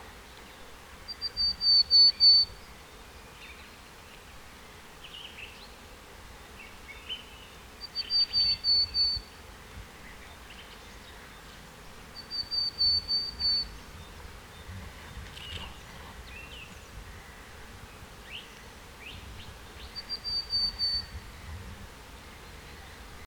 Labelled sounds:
Willow Tit (Poecile montanus)
- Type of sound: aggression